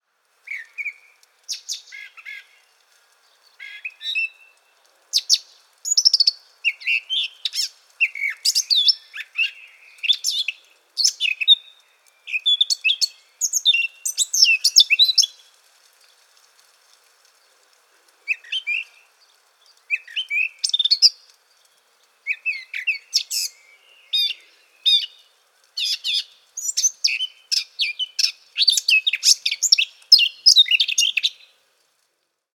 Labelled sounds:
Eurasian Blackcap (Sylvia atricapilla)
- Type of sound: song
- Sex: male
- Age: adult
- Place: Panazol, Haute-Vienne, Nouvelle-Aquitaine, France
- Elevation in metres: 300
- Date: 2020-04-18 12:17